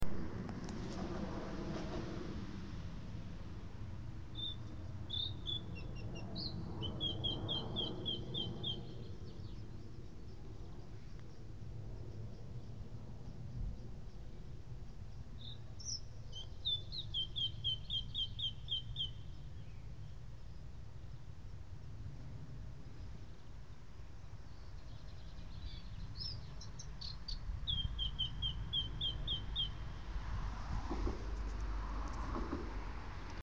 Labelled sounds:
Eurasian Blackcap (Sylvia atricapilla)
- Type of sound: song
- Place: Braunschweig, Niedersachsen, Germany
- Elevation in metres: 70
- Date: 2016-07-01 07:42